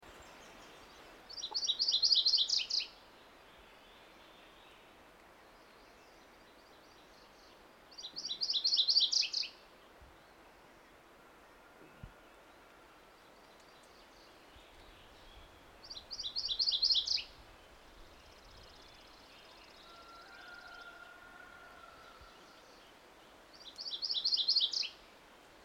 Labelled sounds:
MacGillivray's Warbler (Geothlypis tolmiei)
- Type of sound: song
- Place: Valemount (general), British Columbia, Canada
- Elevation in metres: 800
- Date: 2014-06-08 18:00